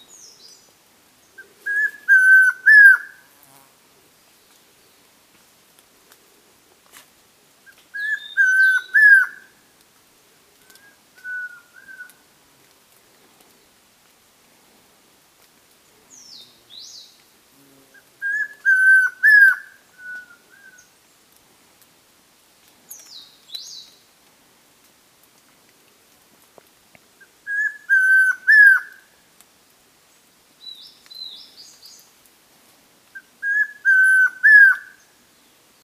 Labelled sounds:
Chestnut-crowned Antpitta (Grallaria ruficapilla)
- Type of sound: song